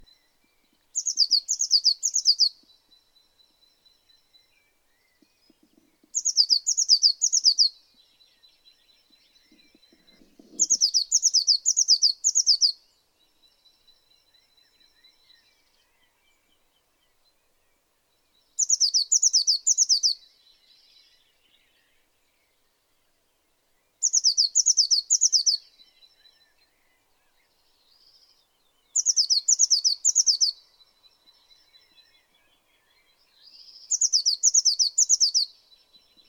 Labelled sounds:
Eurasian Blue Tit (Cyanistes caeruleus)
- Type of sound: song
- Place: Arboussols, Pyrénées-Orientales, Occitanie, France
- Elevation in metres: 600
- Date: 2019-04-06 08:00